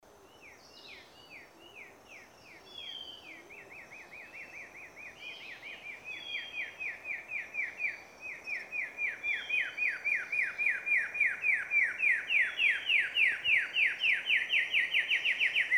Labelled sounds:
Carmiol's Tanager (Chlorothraupis carmioli)
- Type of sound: song
- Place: Altos del Torreón, Altos de Cerro Azul, Panama
- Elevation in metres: 800
- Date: 2013-05-05 07:00